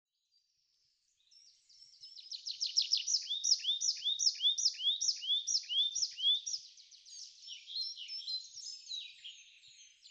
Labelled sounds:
Tree Pipit (Anthus trivialis)
- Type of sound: song
- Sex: male
- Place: Ermita de San Bartolomé, León, Castilla y León, Spain
- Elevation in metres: 1100
- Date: 2021-05-15 08:00